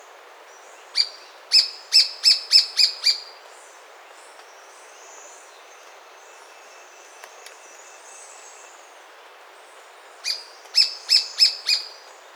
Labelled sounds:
Uniform Treehunter (Thripadectes ignobilis)
- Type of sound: song
- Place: Amagusa Reserve Pichincha, Ecuador
- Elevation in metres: 1300
- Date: 2017-09-25 06:45
- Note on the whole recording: Unseen ind. singing quite low down, on steep slope of a ridge in wet submontane evergreen forest